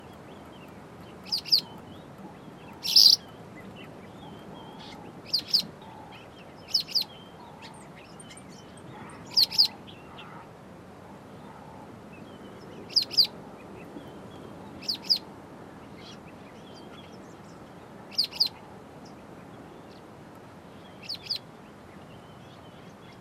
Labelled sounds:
Brimstone Canary (Crithagra sulphurata)
- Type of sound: song
- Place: Kirkwood, Western District, Eastern Cape, South Africa
- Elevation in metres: 150
- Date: 2019-05-25 09:00
- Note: Bird seen singing from the top of a tree in early winter on a calm morning